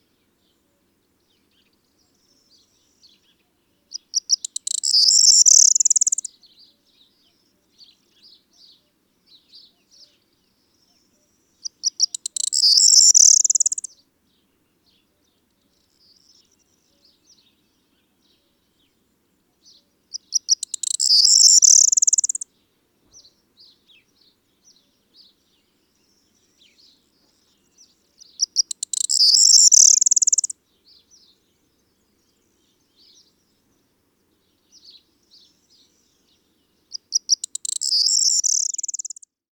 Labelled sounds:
Corn Bunting (Emberiza calandra)
- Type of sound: song